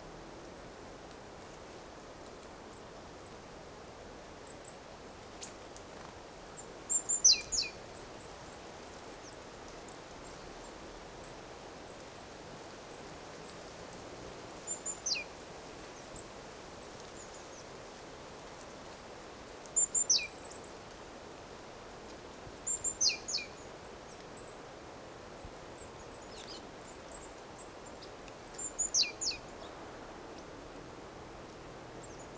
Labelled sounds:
Great Tit (Parus major)
- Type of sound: alarm call